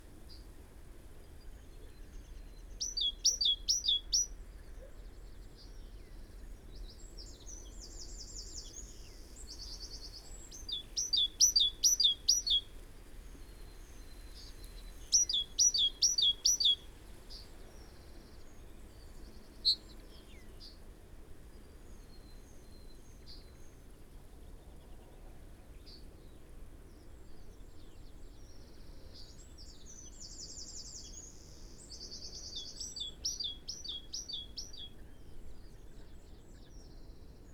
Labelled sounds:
Great Tit (Parus major)
- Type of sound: call
- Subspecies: newtoni
- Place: Ryedale District, (near Helperthorpe), North Yorkshire, England, United Kingdom
- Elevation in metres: 80
- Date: 2019-04-16 07:43